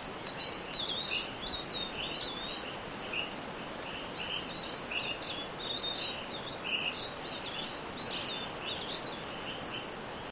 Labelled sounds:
Turquoise Flycatcher (Eumyias panayensis)
- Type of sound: song